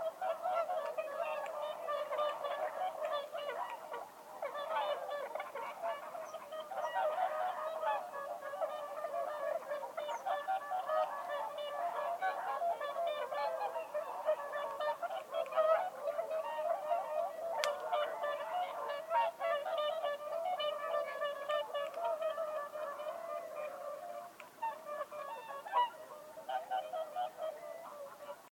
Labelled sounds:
Whooper Swan (Cygnus cygnus)